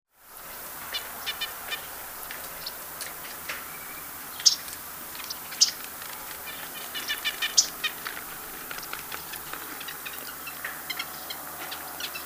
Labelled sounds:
Red-breasted Nuthatch (Sitta canadensis)
- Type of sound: call
- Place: Dell City and agriculture area, Hudspeth County, Texas, United States
- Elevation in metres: 1100
- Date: 2017-12-21 10:38